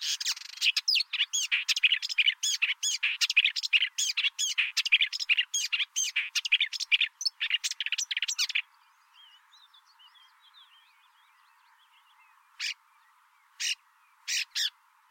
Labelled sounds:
Marsh Warbler (Acrocephalus palustris)
- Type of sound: song